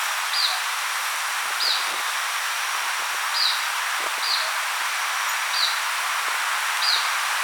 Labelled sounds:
Yellow-bellied Flycatcher (Empidonax flaviventris)
- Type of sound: call
- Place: Arenal, Alajuela, Costa Rica
- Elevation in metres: 800
- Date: 2019-01-04 09:33